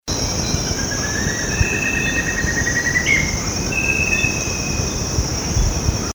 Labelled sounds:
Greyish Mourner (Rhytipterna simplex)
- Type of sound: song
- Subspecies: frederici
- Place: Sucumbíos: Garzacocha, Ecuador
- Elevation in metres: 190
- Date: 2007-10-06